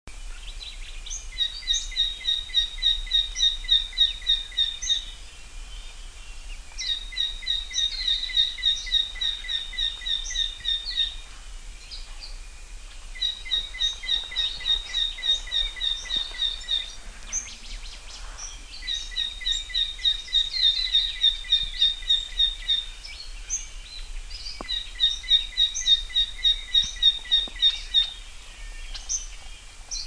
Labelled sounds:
Rwenzori Apalis (Oreolais ruwenzorii)
- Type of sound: song
- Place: Volcanoes National Park (near Ngiko), Musanze, North-Kivu, Rwanda
- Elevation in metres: 2900
- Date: 2013-11-10 08:54
- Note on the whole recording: Some high-pass filtering used. ID is not 100% certain; I believe this to be an apalis, and then Ruwenzori makes most sense, by combination of location and sound characteristics